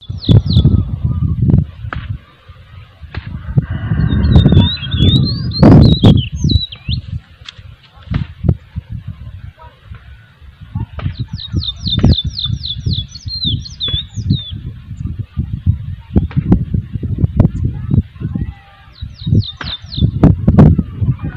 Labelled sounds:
Southern Grosbeak-Canary (Crithagra buchanani)
- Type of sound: song
- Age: adult
- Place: Mandegee farm, oloitoktok, Kenya
- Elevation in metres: 1500
- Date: 2020-09-12 14:22
- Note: two song types,in response to bunting like song of XC602344